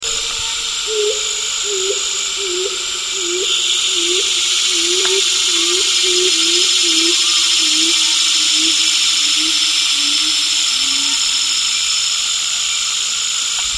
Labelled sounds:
Black-faced Coucal (Centropus melanops)
- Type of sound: song
- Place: PICOP, Bislig, Mindanao, Philippines
- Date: 2009-05-06 18:30